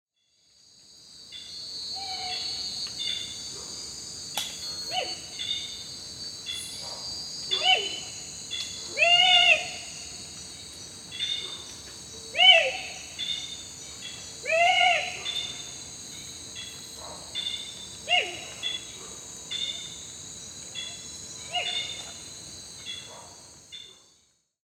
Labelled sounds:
Brown Hawk-Owl (Ninox scutulata)
- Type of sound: call
- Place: near Haew Suwat Waterfall, Khao Yai National Park, Thailand
- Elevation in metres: 650
- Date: 2016-04-26 05:00